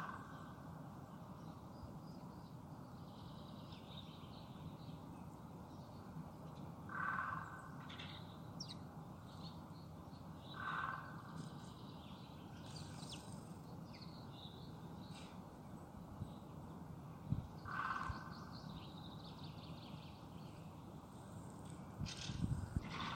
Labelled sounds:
Great Spotted Woodpecker (Dendrocopos major)
- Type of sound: drumming